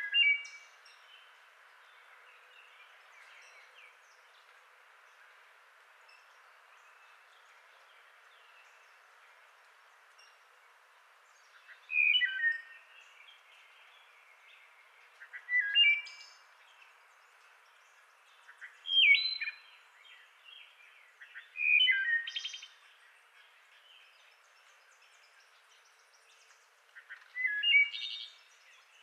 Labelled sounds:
Wood Thrush (Hylocichla mustelina)
- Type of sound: song